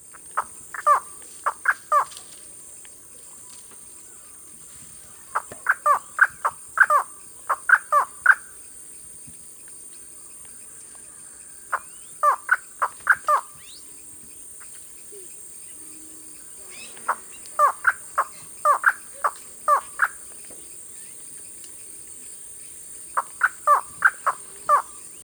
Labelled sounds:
Manu Antbird (Cercomacra manu)
- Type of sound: call, song
- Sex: male
- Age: adult
- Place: Canutama, Amazonas, Brazil
- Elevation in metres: 90
- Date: 2023-09-29 07:30